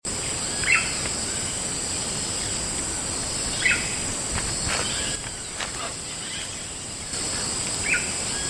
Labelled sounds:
Blue Manakin (Chiroxiphia caudata)
- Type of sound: song
- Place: Viçosa, Minas Gerais, Brazil
- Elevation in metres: 800
- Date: 2011-05-22 08:30